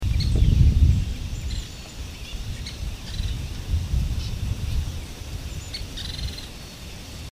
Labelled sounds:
Grey-capped Pygmy Woodpecker (Yungipicus canicapillus)
- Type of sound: call
- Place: Da-Sueh Shan, Taichung, Taiwan
- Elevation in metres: 1260
- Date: 2010-06-29 13:14